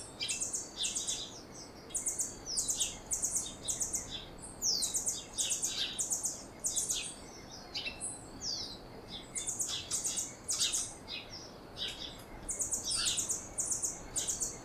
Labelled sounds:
Glittering-throated Emerald (Chionomesa fimbriata)
- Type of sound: song